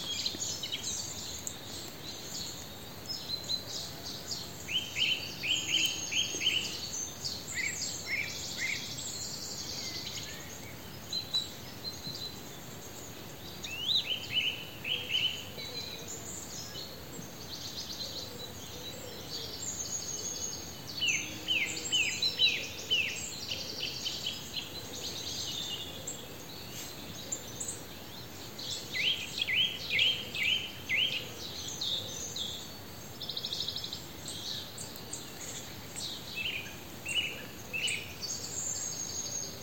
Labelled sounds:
Song Thrush (Turdus philomelos)
- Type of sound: song